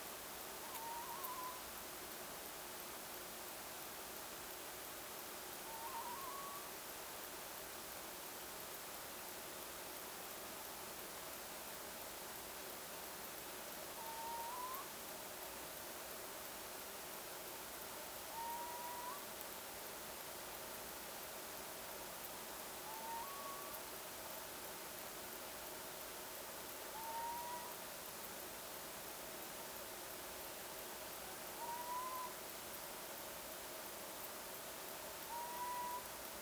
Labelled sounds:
Little Owl (Athene noctua)